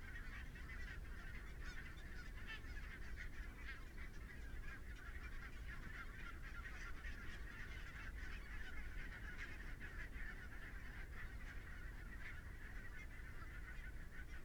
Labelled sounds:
Barnacle Goose (Branta leucopsis)